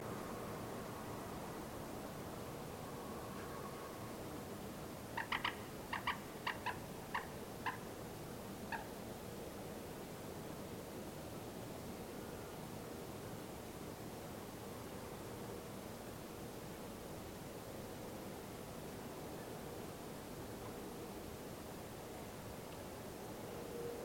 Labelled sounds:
Common Moorhen (Gallinula chloropus)
- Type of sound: call, nocturnal flight call
- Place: Driel, Overbetuwe, Gelderland, Netherlands
- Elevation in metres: 10
- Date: 2017-03-13 03:00